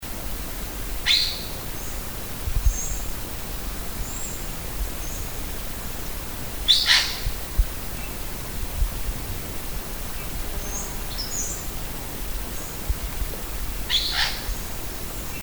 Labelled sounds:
Vogelkop Bowerbird (Amblyornis inornata)
- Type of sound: call
- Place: near Attenborough camp, Arfak Mountains, Papua, Indonesia
- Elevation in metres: 2030
- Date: 2008-08-21